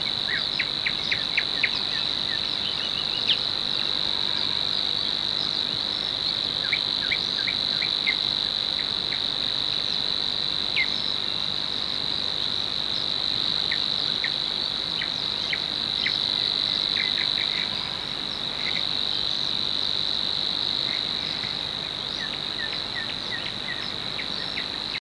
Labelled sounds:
Savi's Warbler (Locustella luscinioides)
- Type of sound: song